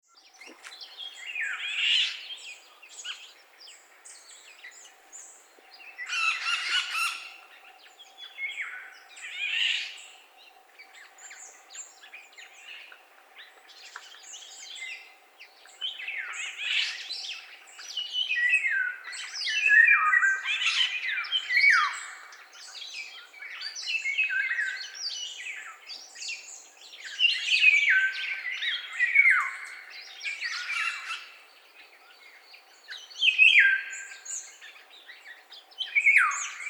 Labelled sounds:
Eurasian Golden Oriole (Oriolus oriolus)
- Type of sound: call, flight call, song, subsong
- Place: Działdowo, działdowski, warmińsko-mazurskie, Poland
- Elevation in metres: 150
- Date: 2016-07-30 18:00
- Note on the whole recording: About 25-30 birds (males, females, juveniles) in birch riparian forest. Probably 5 bird families